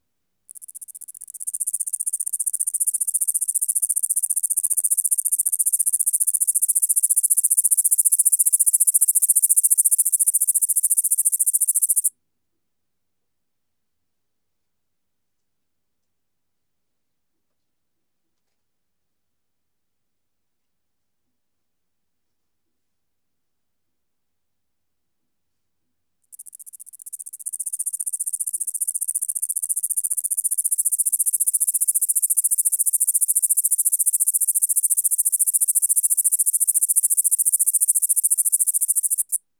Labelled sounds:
Upland Green Bush-cricket (Tettigonia cantans)
- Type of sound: calling song
- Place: N Bad Nenndorf, Germany
- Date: 1993-10-01